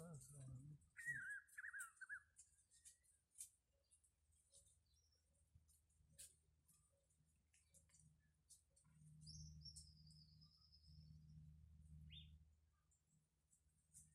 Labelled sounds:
Caatinga Puffbird (Nystalus maculatus)
- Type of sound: duet